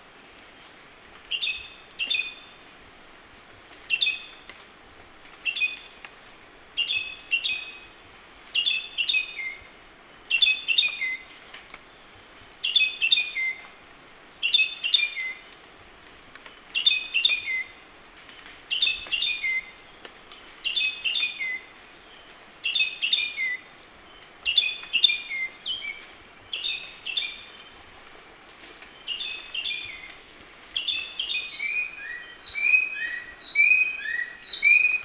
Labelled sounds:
Stripe-throated Wren (Cantorchilus leucopogon)